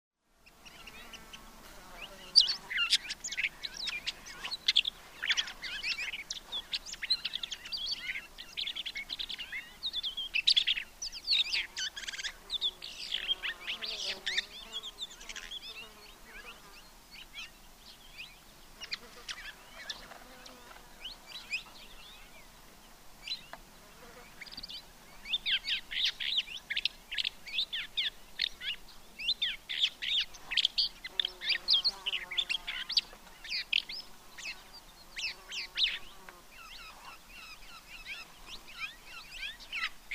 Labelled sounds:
Red-tailed Shrike (Lanius phoenicuroides)
- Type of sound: song
- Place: Sogety Valley, Kazakhstan
- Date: 2023-05-19 17:00